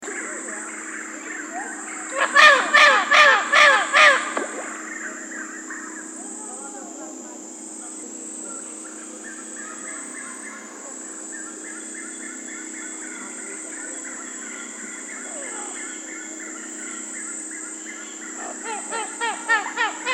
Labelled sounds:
Festive Amazon (Amazona festiva)
- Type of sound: call
- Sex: female, male
- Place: right bank of the medio Rio Jurua, near Bauana, Brazil
- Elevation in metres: 90
- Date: 2014-01-07 17:00